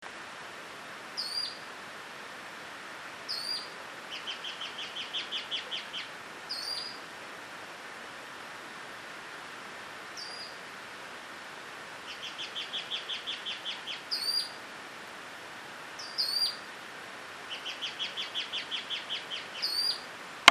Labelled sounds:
Ochre-lored Flatbill (Tolmomyias flaviventris)
- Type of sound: call, song
- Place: Porto Estrela, Mato Grosso Aproximadamente, Brazil
- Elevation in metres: 270
- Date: 2017-07-02 09:00